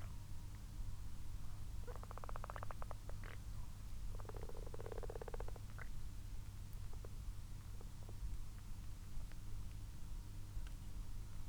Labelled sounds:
Common Frog (Rana temporaria)
- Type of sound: advertisement call